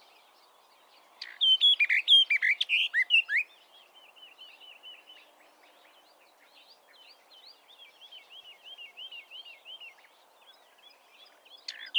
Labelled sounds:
Western Orphean Warbler (Curruca hortensis)
- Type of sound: song